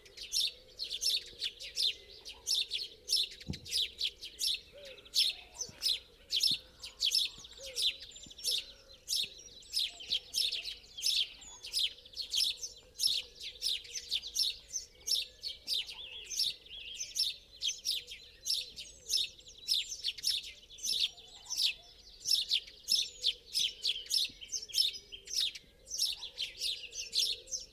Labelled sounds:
House Sparrow (Passer domesticus)
- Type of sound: call